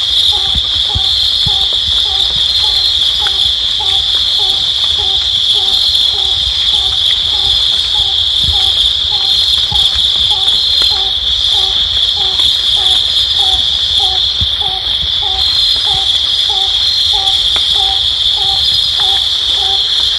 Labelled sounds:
Makira Owl (Athene roseoaxillaris)
- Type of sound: song